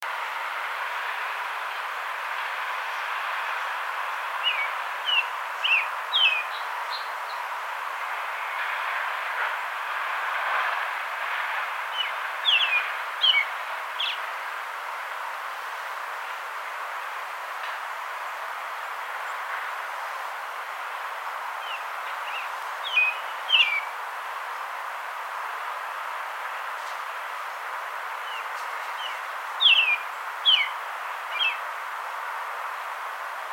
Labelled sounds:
American Robin (Turdus migratorius)
- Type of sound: song
- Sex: male
- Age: adult
- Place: Willamette Bluff, North Portland, Multnomah County, Oregon, United States
- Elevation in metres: 50
- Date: 2019-05-03 14:38
- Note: Recording amplified. High pass filter used